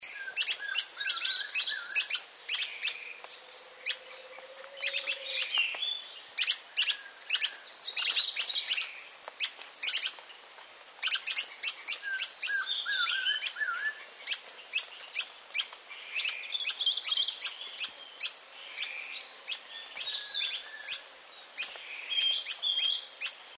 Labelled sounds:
Line-cheeked Spinetail (Cranioleuca antisiensis)
- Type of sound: call
- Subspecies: antisiensis
- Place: Bosque Protector El Tundo, Sozoranga, Loja, Ecuador
- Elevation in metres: 1700
- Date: 2003-01-25 07:00
- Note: Response to playback of XC9269